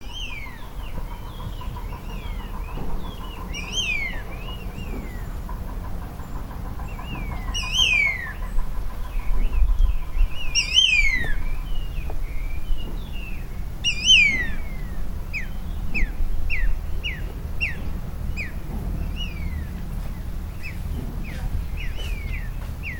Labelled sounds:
Jerdon's Baza (Aviceda jerdoni)
- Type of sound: call, flight call
- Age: adult
- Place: Chongqing, Chongqing Shi, China
- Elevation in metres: 990
- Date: 2021-05-01 11:30